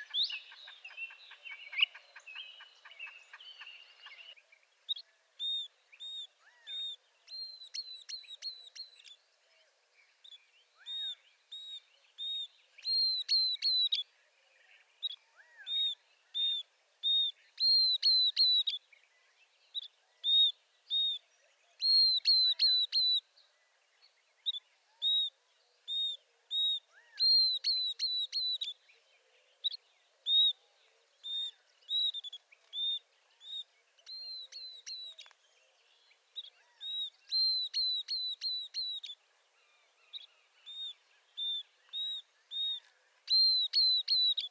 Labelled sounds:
Northern Beardless Tyrannulet (Camptostoma imberbe)
- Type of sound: dawn song